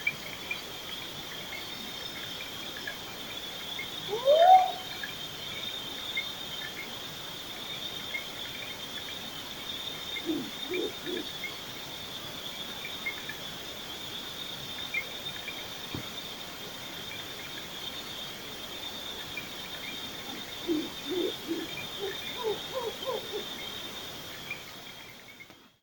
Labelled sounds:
Mottled Owl (Strix virgata)